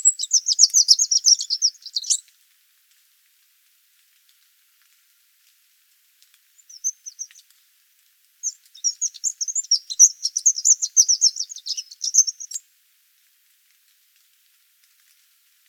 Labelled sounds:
Eurasian Wren (Troglodytes troglodytes)